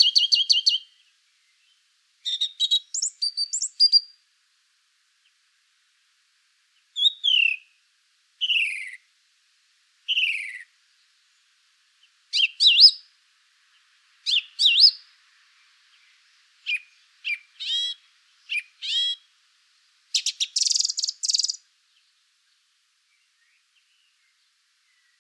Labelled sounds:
Song Thrush (Turdus philomelos)
- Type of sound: song